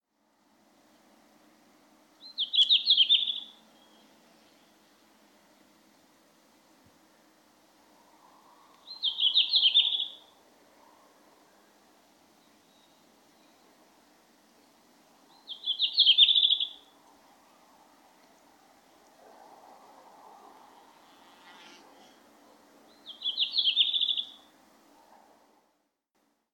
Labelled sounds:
Red-flanked Bluetail (Tarsiger cyanurus)
- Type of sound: song
- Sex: male
- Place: Varmvattnet, Umeå Municipality, Västerbottens län, Sweden
- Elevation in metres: 240
- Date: 2020-06-08 21:00
- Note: Habitat: Scots pine dominated forest with older trees at hill top. Bird singing from top of trees and moving up and down the slope. Stopped singing after a couple of minutes and remained silent till 22.50